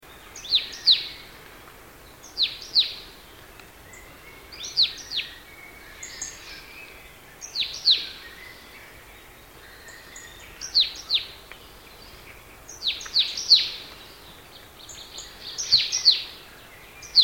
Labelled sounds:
African Blue Tit (Cyanistes teneriffae)
- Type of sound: call, song
- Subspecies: teneriffae
- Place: Orotava Valley (near La Orotava), Santa Cruz de Tenerife, Canarias, Spain
- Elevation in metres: 2300
- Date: 1991-03-29 12:00